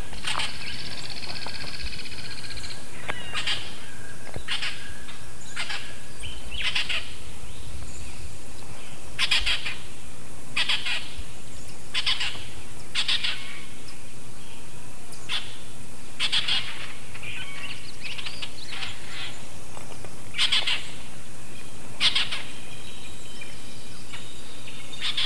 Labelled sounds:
Grey-barred Wren (Campylorhynchus megalopterus)